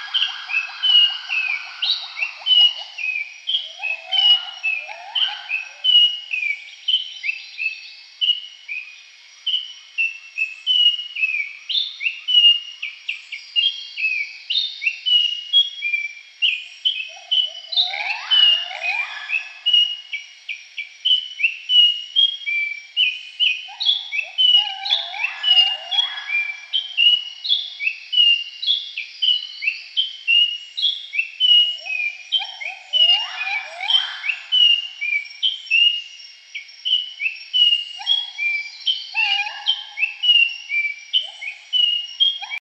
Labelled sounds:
Grey-breasted Babbler (Malacopteron albogulare)
- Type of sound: song